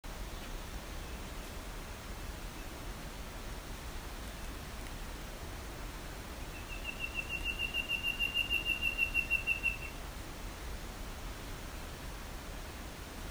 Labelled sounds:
Rufous-breasted Antpitta (Grallaricula leymebambae)
- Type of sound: song
- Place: Wayqecha Research Station, Manu Road, Peru
- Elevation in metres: 2900
- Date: 2018-08-26 07:30